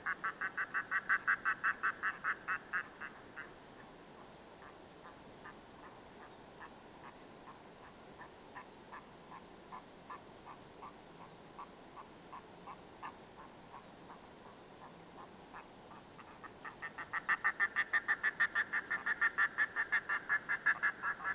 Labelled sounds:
Red-throated Loon (Gavia stellata)